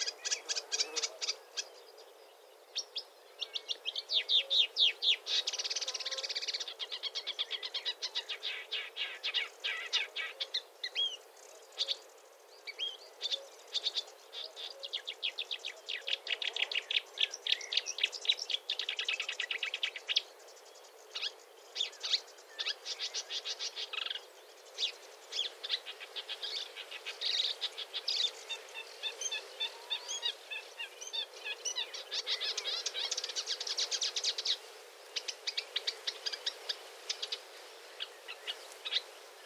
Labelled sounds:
Marsh Warbler (Acrocephalus palustris)
- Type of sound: song